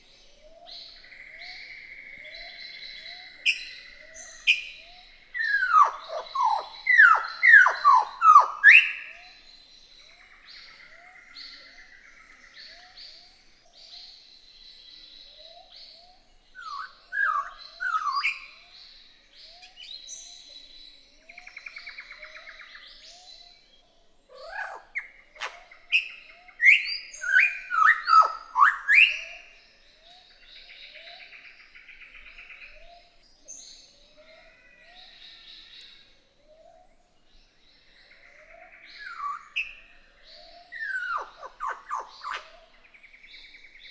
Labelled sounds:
Albert's Lyrebird (Menura alberti)
- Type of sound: song